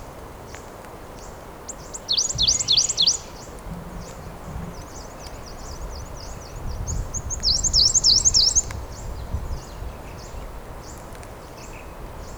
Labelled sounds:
Western Crowned Warbler (Phylloscopus occipitalis)
- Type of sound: song